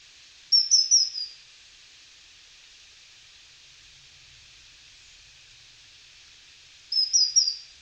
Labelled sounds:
Pin-tailed Manakin (Ilicura militaris)
- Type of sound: song
- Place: Cirenaica, Treviso, Santa Catarina, Brazil
- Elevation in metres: 420
- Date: 2014-03-23 08:30